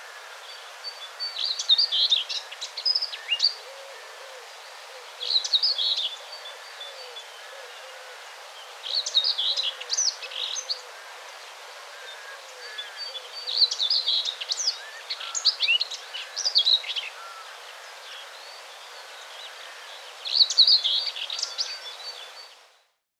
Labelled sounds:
Common Whitethroat (Curruca communis)
- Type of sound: song